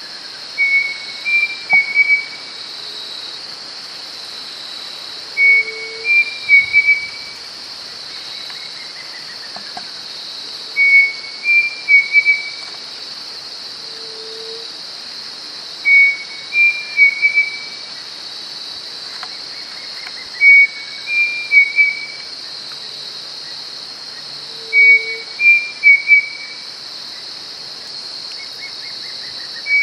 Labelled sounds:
Pavonine Cuckoo (Dromococcyx pavoninus)
- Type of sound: song